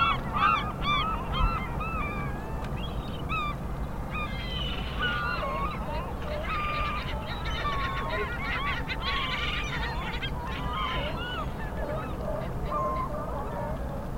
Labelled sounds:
Glaucous-winged Gull (Larus glaucescens)
- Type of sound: call